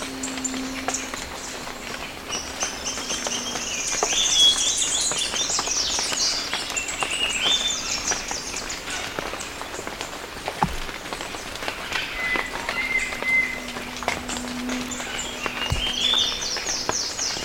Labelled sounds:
Three-striped Warbler (Basileuterus tristriatus)